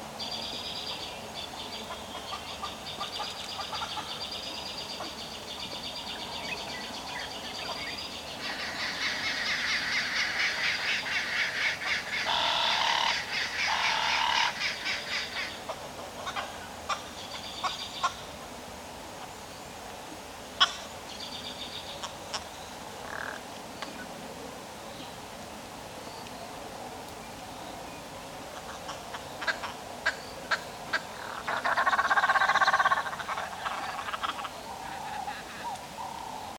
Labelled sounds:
Green Wood Hoopoe (Phoeniculus purpureus)
- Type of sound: call